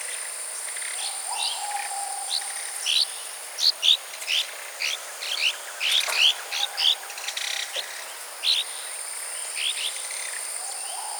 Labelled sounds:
White-winged Swallow (Tachycineta albiventer)
- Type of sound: flight call
- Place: Sani Lodge, Sucumbíos, Ecuador
- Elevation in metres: 240
- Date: 2019-05-18 10:30
- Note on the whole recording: 3 birds calling, same inds. as XC475351